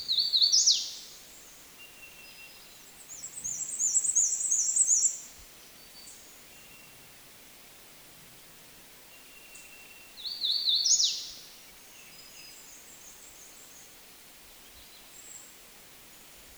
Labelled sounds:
Hooded Warbler (Setophaga citrina)
- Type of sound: song